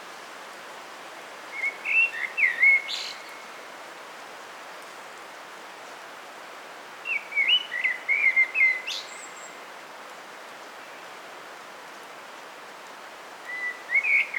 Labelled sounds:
Common Blackbird (Turdus merula)
- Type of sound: song